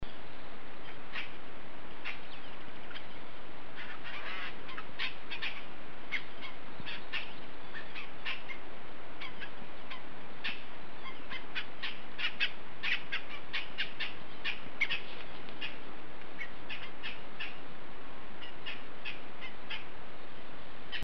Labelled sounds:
Colombian Mountain Grackle (Macroagelaius subalaris)
- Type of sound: song
- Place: Soata (Reserva de Aves para Amazilia castaneiventris y Macroagelaius), Colombia
- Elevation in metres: 2100
- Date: 2010-11-17 08:00